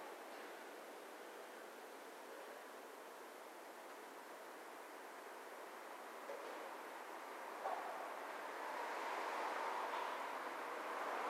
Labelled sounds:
Hooded Crow (Corvus cornix)